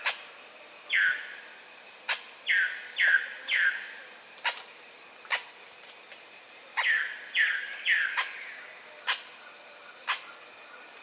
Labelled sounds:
Peruvian Recurvebill (Syndactyla ucayalae)
- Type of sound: call